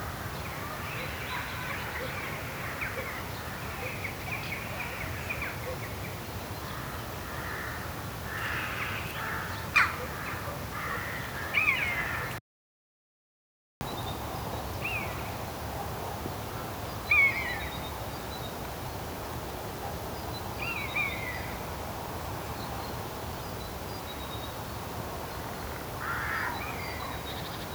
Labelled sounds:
Common Buzzard (Buteo buteo)
- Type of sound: flight call